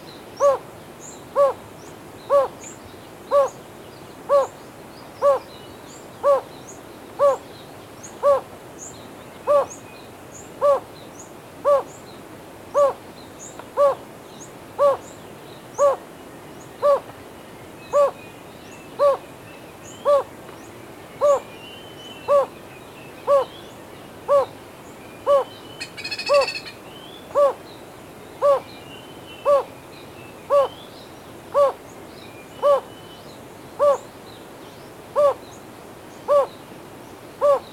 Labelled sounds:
Jocotoco Antpitta (Grallaria ridgelyi)